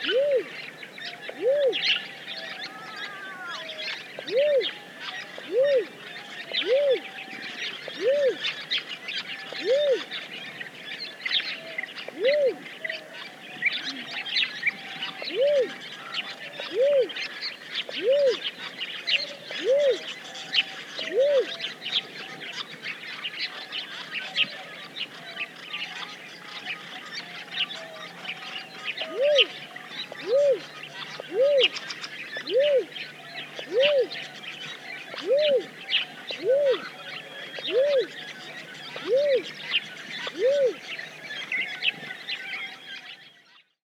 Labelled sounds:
Crested Pigeon (Ocyphaps lophotes)
- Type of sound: song